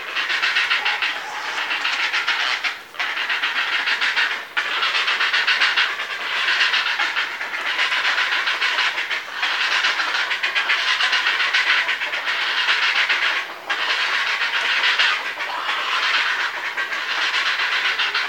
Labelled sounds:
Grey Heron (Ardea cinerea)
- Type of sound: call